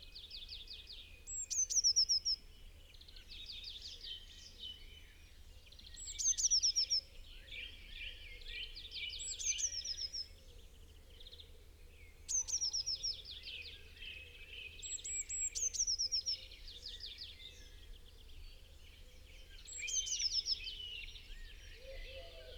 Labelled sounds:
Eurasian Blue Tit (Cyanistes caeruleus)
- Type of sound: song